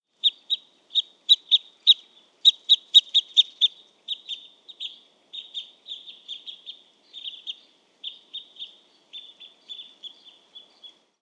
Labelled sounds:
Parrot Crossbill (Loxia pytyopsittacus)
- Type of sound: flight call
- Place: Stor-Bränntjärnmyran, Vindeln Municipality, Västerbottens län, Sweden
- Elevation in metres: 220
- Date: 2021-09-30 08:00